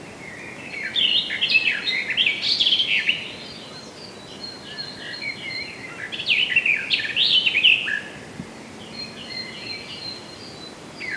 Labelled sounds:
Garden Warbler (Sylvia borin)
- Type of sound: song
- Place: Kuressaare, Saaremaa Parish, Saare maakond, Estonia
- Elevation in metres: 10
- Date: 2020-05-30 03:56
- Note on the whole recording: Somewhere in the trees, in various places in the city. Heard also in daytime